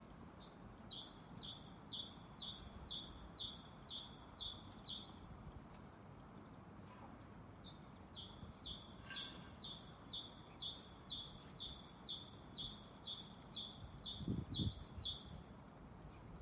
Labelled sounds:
Great Tit (Parus major)
- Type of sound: song
- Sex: male
- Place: Uppsala, Uppsala, Uppsala län, Sweden
- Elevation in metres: 40
- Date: 2022-02-17 14:19
- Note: Rural area with sparse high and low vegetation